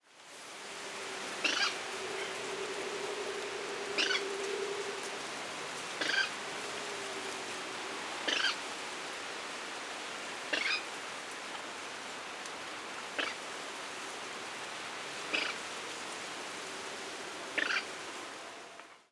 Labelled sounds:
Water Rail (Rallus aquaticus)
- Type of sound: call
- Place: Gmina Śmigiel (near Zgliniec), Powiat kościański, Wielkopolskie, Poland
- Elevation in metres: 80
- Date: 2021-08-09 12:07